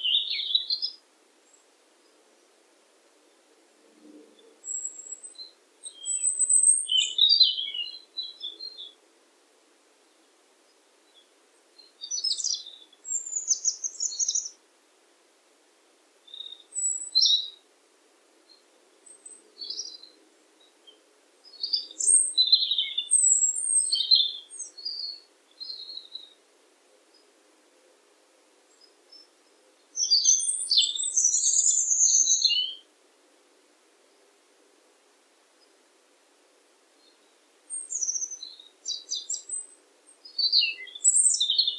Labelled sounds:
European Robin (Erithacus rubecula)
- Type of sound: song